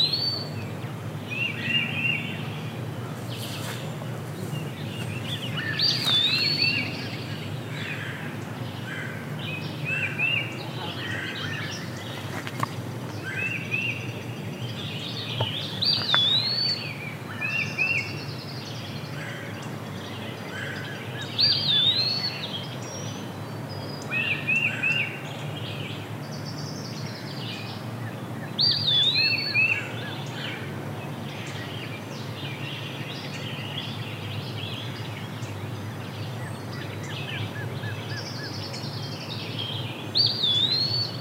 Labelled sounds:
Eastern Wood Pewee (Contopus virens)
- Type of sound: song